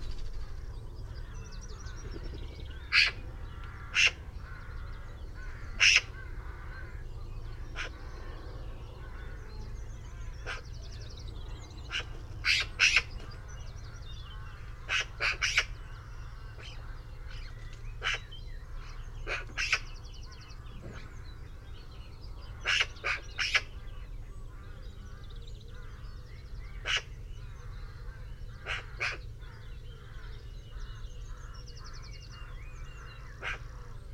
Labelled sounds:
Eurasian Magpie (Pica pica)
- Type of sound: call